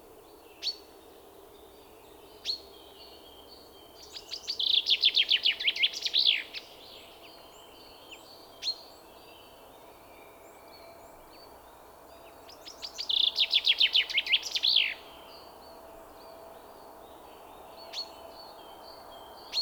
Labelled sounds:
Common Chaffinch (Fringilla coelebs)